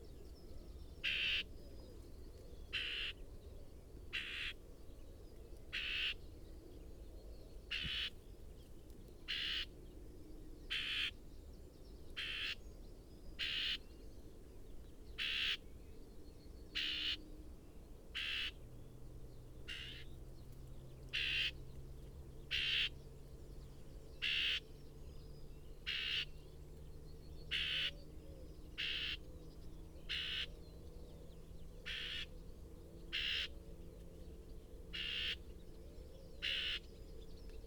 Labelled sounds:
Common Whitethroat (Curruca communis)
- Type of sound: call
- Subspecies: communis
- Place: Ryedale District (near West Heslerton), North Yorkshire, England, United Kingdom
- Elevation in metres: 170
- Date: 2018-07-18 06:12